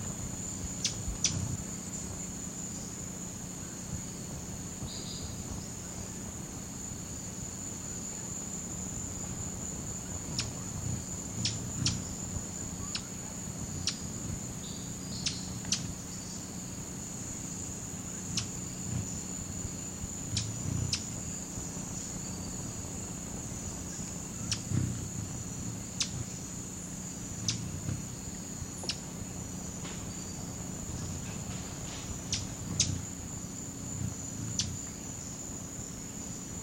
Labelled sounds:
Fiery Topaz (Topaza pyra)
- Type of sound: Tsick notes